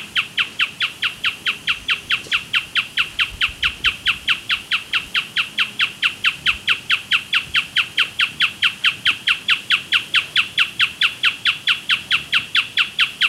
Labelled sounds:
Magdalena Tapaculo (Scytalopus rodriguezi)
- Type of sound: song